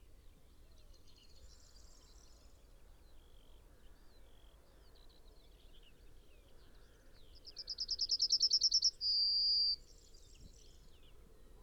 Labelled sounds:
Yellowhammer (Emberiza citrinella)
- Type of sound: song